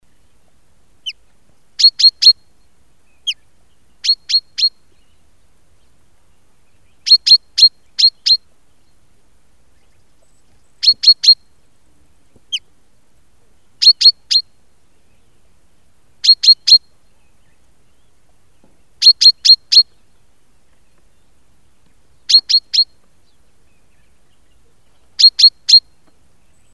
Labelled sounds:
Common Chaffinch (Fringilla coelebs)
- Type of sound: call
- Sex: male
- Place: Dingli (Buskett limits), Malta
- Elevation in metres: 10
- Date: 2015-05-26 07:00
- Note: Male Chaffinch calling (filtered)